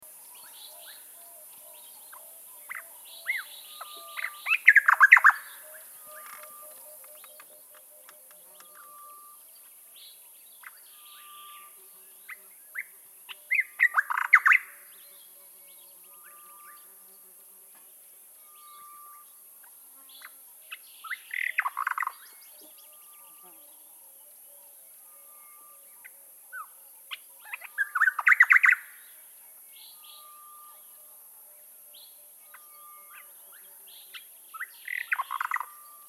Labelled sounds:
Eastern Nicator (Nicator gularis)
- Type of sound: song
- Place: Mkhuze Game Reserve, Kwazulu-Natal, South Africa
- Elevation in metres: 120
- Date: 2019-11-06 08:31